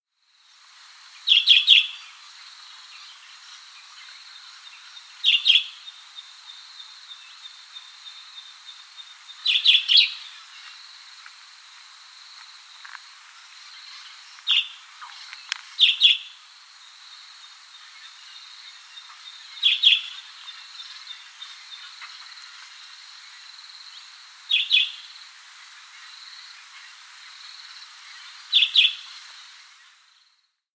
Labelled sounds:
Yellow-throated Bush Sparrow (Gymnoris superciliaris)
- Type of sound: song
- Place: Port Alfred, Eastern Cape, South Africa
- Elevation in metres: 0
- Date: 2016-12-22 06:11
- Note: Bird calling from a stand of Eucalyptus trees